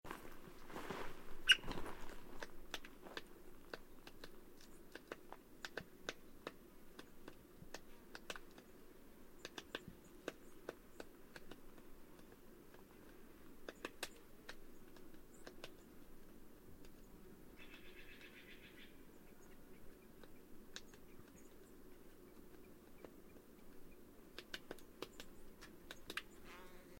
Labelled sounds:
American Three-toed Woodpecker (Picoides dorsalis)
- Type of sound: call, call note, tapping
- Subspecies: fasciatus
- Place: Sunrise, Mount Rainier, Pierce County, Washington, United States
- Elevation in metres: 1950
- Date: 2009-09-22 10:00